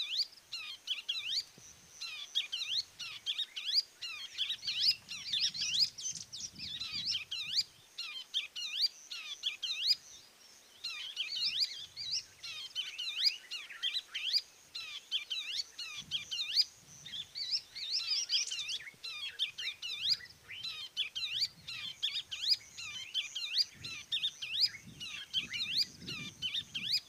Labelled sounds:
Copper Sunbird (Cinnyris cupreus)